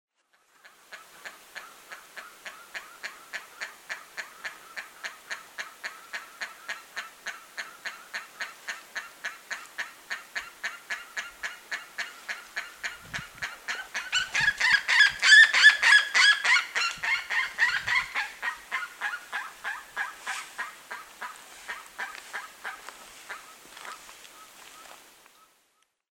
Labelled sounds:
Andean Guan (Penelope montagnii)
- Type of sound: alarm call, flight call
- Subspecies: montagnii
- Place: Finca Cortaderal, Santa Rosa de Cabal, Risaralda, Colombia
- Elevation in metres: 3100
- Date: 2023-07-02 13:00